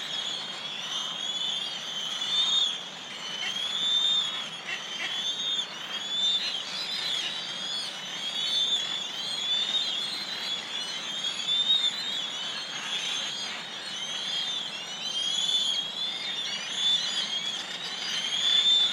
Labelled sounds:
Lesser Noddy (Anous tenuirostris)